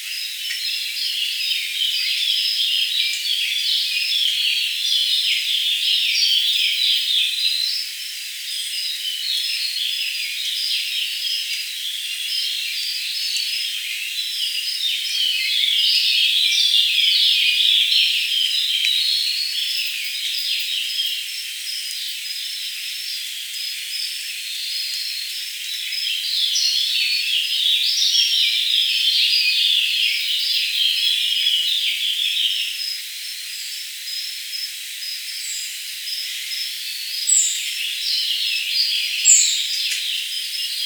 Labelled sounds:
Pemba Sunbird (Cinnyris pembae)
- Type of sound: song